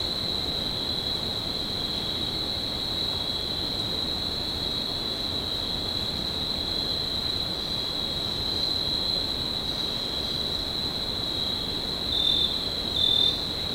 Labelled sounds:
Wattled Guan (Aburria aburri)
- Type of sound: song